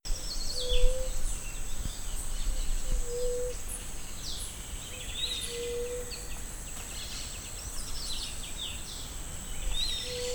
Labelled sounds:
White-tipped Dove (Leptotila verreauxi)
- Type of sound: song
- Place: San Francisco Nature Reserve, Torti, Panama
- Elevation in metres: 320
- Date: 2017-06-07 08:41
- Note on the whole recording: Two White-tipped Doves. Recording was normalized to -3 dB